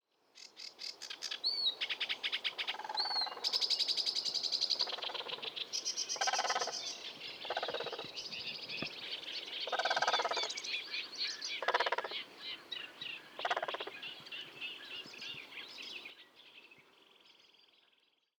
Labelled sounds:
Common Crane (Grus grus)
- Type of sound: flight call
- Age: adult
- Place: Alhagen våtmark, Nynäshamn, Södermanland, Sweden
- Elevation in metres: 20
- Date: 2023-06-03 09:30
- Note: Quiet flight call given by adult